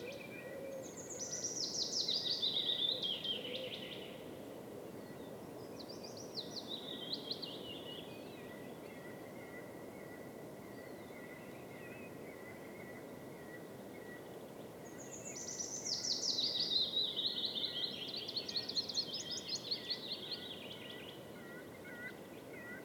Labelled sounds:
Willow Warbler (Phylloscopus trochilus)
- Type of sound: song